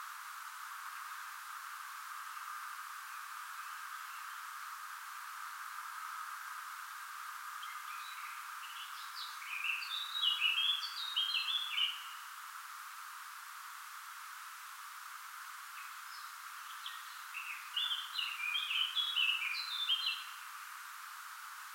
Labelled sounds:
Eurasian Blackcap (Sylvia atricapilla)
- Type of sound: song